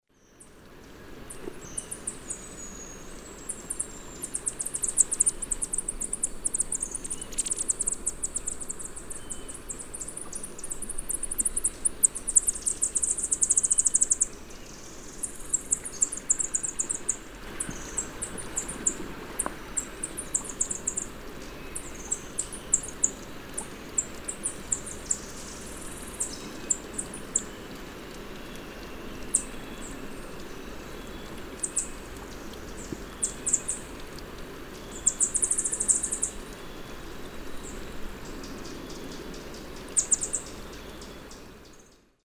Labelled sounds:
Spotted Tanager (Ixothraupis punctata)
- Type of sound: call, song
- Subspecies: zamorae
- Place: Napo: km 11.6 Narupa-Loreto road, Ecuador
- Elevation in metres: 1275